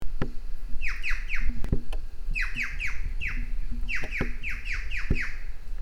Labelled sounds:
Black-chested Jay (Cyanocorax affinis)
- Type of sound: call
- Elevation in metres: 1315
- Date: 2011-12-04 12:05